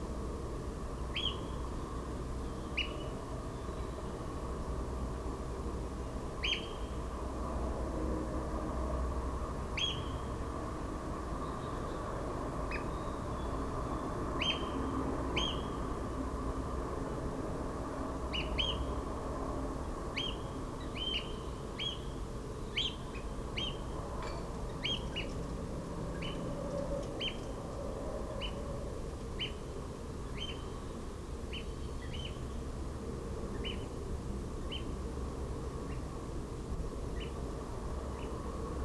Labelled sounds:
Eurasian Oystercatcher (Haematopus ostralegus)